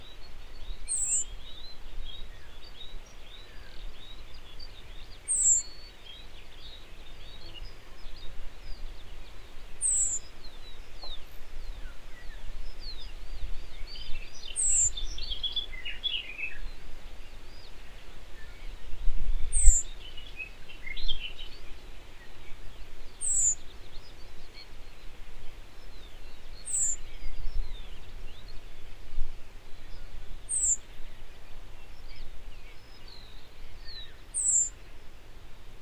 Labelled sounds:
Yellowhammer (Emberiza citrinella)
- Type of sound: begging call
- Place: Brandenburg (near Zehdenick), Brandenburg, Germany
- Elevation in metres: 50
- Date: 2017-05-26 10:00